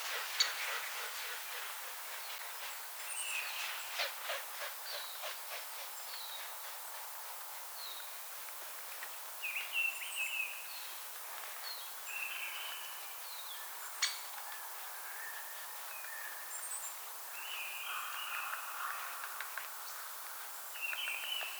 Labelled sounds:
Northern Raven (Corvus corax)